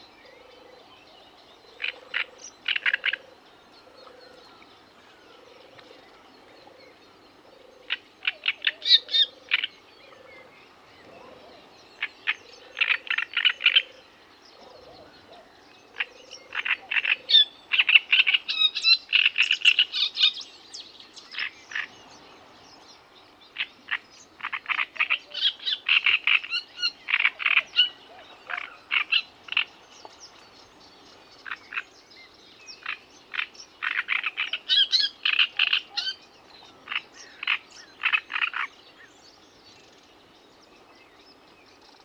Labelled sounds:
Great Reed Warbler (Acrocephalus arundinaceus)
- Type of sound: song